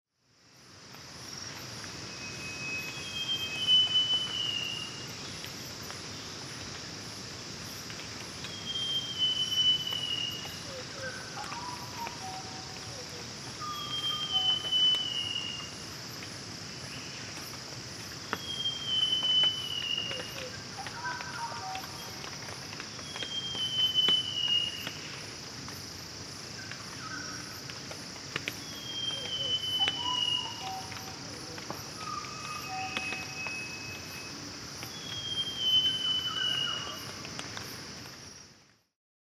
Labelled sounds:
Rusty Mouse-warbler (Origma murina)
- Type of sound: song
- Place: near Malagufuk, Klasow Valley, Sorong, Papua Barat, Indonesia
- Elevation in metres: 100
- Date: 2019-08-20 07:30